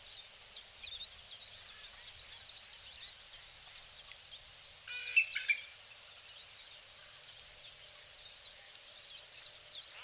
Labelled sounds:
Common Chiffchaff (Phylloscopus collybita)